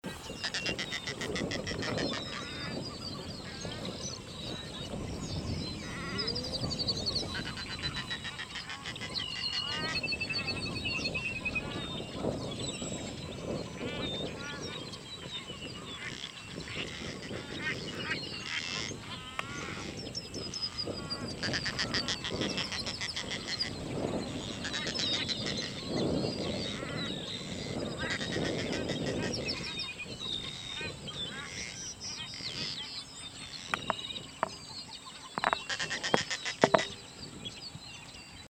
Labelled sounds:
Snail Kite (Rostrhamus sociabilis)
- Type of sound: flight call
- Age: adult
- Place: Mostardas, State of Rio Grande do Sul, Brazil
- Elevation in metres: 10
- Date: 2019-11-22 06:30